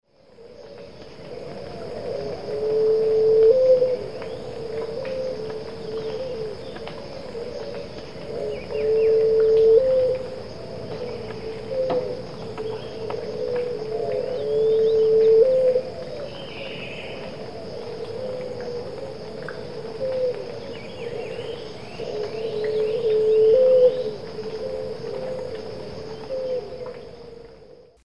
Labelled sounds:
West Peruvian Dove (Zenaida meloda)
- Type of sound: song, songs
- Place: Manabí: S of San Vicente, Ecuador
- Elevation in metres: 0